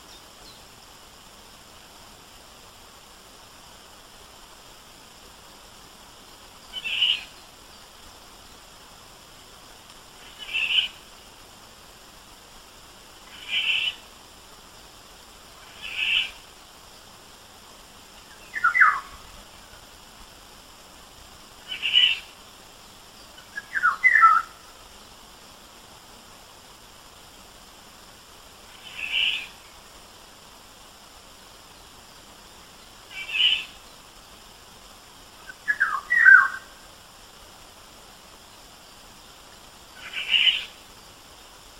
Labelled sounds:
Eurasian Golden Oriole (Oriolus oriolus)
- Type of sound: song